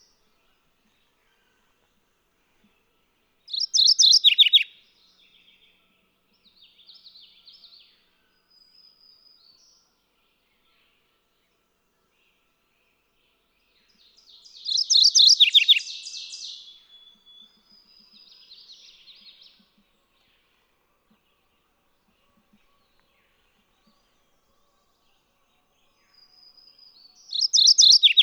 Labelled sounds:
Mourning Warbler (Geothlypis philadelphia)
- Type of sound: song